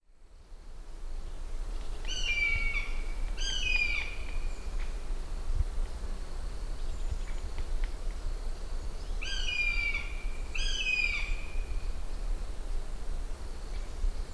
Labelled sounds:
Common Buzzard (Buteo buteo)
- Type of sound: call
- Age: juvenile
- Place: Naturpark Stromberg-Heuchelberg, Baden-Württemberg, Germany
- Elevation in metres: 400
- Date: 2016-08-09 13:50
- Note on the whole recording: Perched somewhere on a tall tree. Mixed forest